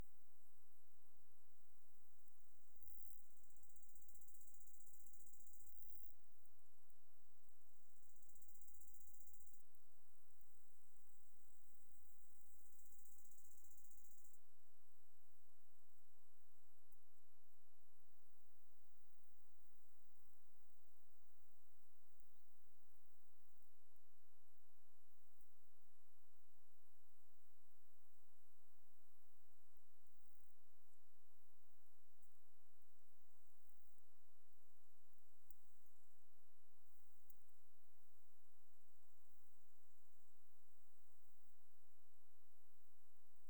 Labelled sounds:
Lesser Marsh Grasshopper (Chorthippus albomarginatus)
- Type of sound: calling song
- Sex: male
- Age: adult
- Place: Grand Est, Vosges, Plombières-les-Bains, Les Combes, France
- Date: 2019-09-10 11:42